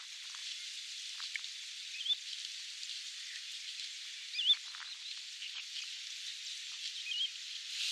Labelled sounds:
American Golden Plover (Pluvialis dominica)
- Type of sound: flight call
- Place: Villa Literno, Province of Caserta, Campania, Italy
- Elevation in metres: 0
- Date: 2024-04-08 11:00
- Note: Flight call from a vagrant (4th for Italy) a few seconds after it flushed